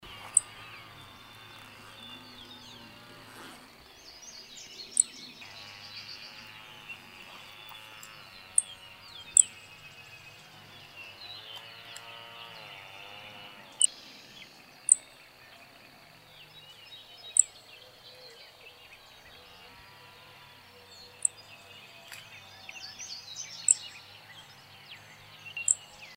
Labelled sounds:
Grasshopper Sparrow (Ammodramus savannarum)
- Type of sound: call
- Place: Ninemile Cross Rd, Roane co, Tennessee, United States
- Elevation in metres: 280
- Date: 2013-05-26 08:00
- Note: Close bird at the edge of a tall grass field